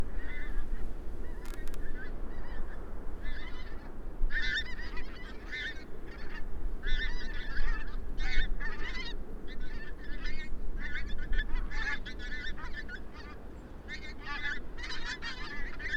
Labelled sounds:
Pink-footed Goose (Anser brachyrhynchus)
- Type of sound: call, flight call
- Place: Amble, Northumberland, England, United Kingdom
- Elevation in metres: 10
- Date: 2016-11-14 16:33
- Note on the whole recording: Pink-footed geese calls ... not filtered ... parabolic ... background noise